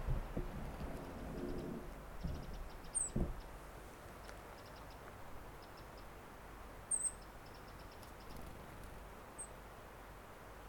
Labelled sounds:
European Robin (Erithacus rubecula)
- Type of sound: call
- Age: adult
- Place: Kinloch, Isle of Rum, Scotland, United Kingdom
- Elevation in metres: 10
- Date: 2021-05-08 08:26